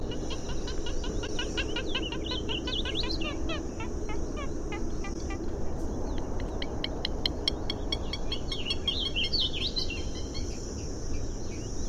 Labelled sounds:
Purple Gallinule (Porphyrio martinica)
- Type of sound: flight call
- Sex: male
- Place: Minatitlán, Minatitlán, Veracruz, Mexico
- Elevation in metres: 10
- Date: 2015-07-04 08:00
- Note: flight short distance legs hanging above the marsh